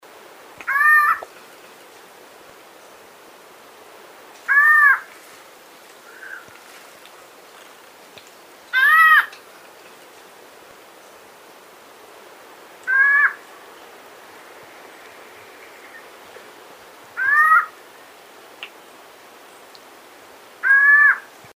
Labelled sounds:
Variable Antshrike (Thamnophilus caerulescens)
- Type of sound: call
- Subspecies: cearensis
- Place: Serra de Baturite, Ceará, Brazil
- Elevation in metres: 800
- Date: 2011-07-19